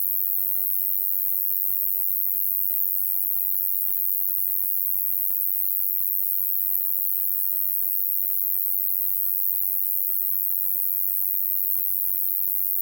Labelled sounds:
Large Conehead (Ruspolia nitidula)
- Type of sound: calling song